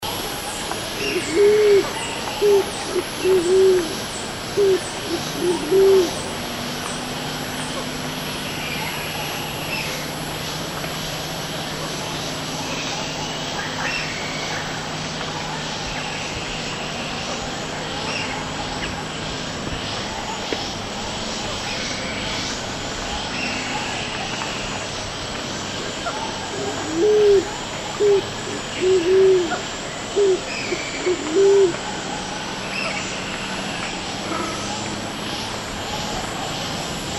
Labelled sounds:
Scaled Pigeon (Patagioenas speciosa)
- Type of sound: song
- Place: Humedal de Yalare, south of San Lorenzo, Esmeraldas, Ecuador
- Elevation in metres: 30
- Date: 2007-04-04 08:44